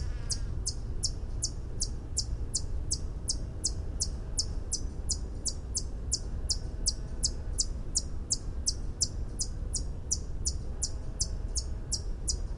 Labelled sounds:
White-eared Hummingbird (Basilinna leucotis)
- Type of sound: song